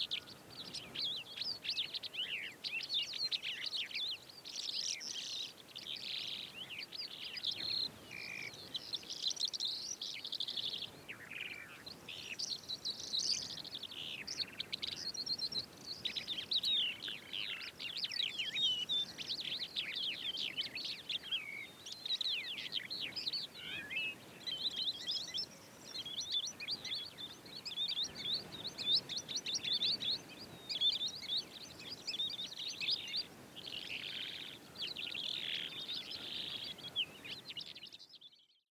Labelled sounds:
Calandra Lark (Melanocorypha calandra)